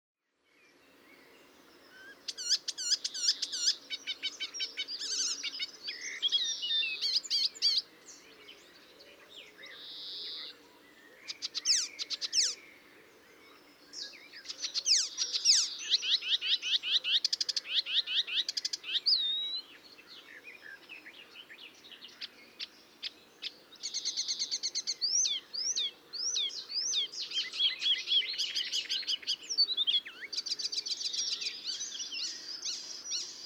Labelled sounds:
Icterine Warbler (Hippolais icterina)
- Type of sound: song
- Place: Willebroek, Antwerpen, Vlaanderen, Belgium
- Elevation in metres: 0
- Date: 2020-05-17 08:30